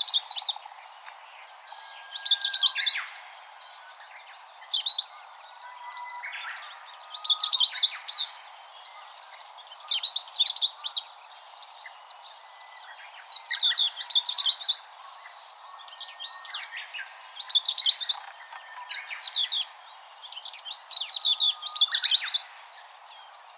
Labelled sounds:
Long-tailed Rosefinch (Carpodacus sibiricus)